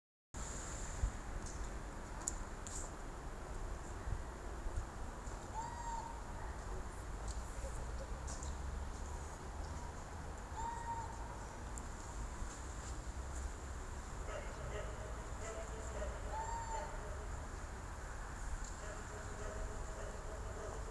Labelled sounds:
Little Owl (Athene noctua)
- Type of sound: call
- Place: Mielec, Powiat mielecki, Podkarpackie, Poland
- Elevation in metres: 180
- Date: 2023-01-06 18:30